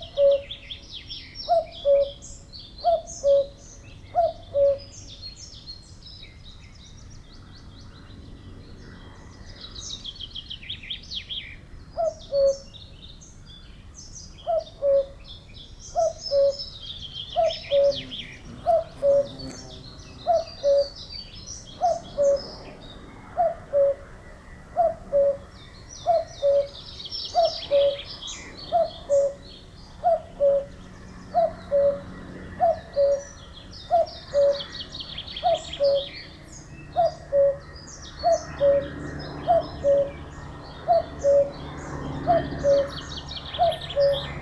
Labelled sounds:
Common Cuckoo (Cuculus canorus)
- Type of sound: song